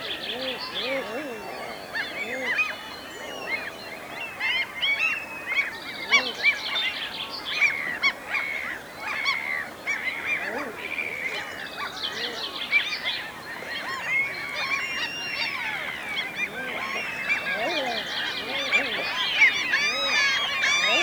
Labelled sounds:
Common Eider (Somateria mollissima)